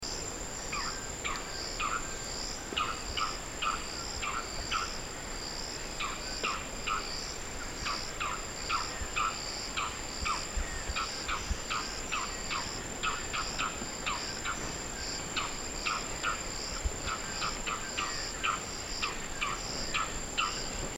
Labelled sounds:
Coraya Wren (Pheugopedius coraya)
- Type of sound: call
- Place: Pacajá, Pacajá, Pará, Brazil
- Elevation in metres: 110
- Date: 2015-01-28 08:00